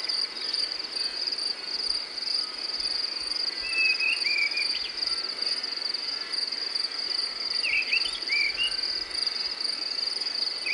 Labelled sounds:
Mistle Thrush (Turdus viscivorus)
- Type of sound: song